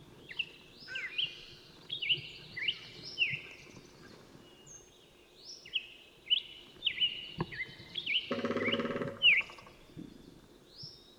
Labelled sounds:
Hepatic Tanager (Piranga hepatica)
- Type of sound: song